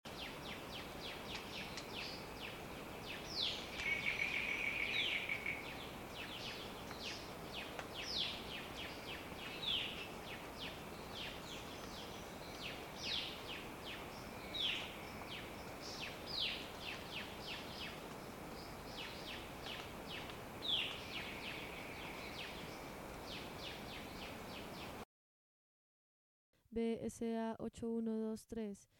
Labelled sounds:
White-capped Tanager (Sericossypha albocristata)